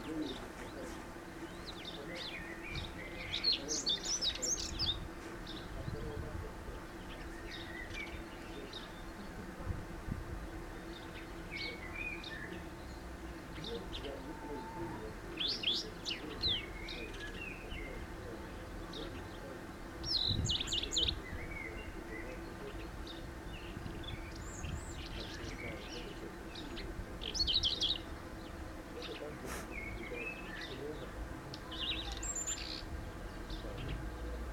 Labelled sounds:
Common Redstart (Phoenicurus phoenicurus)
- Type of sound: song